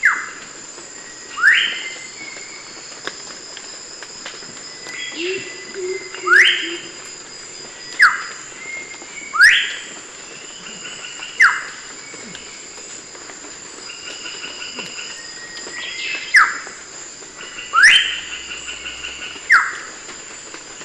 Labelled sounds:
Black-sided Robin (Poecilodryas hypoleuca)
- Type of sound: song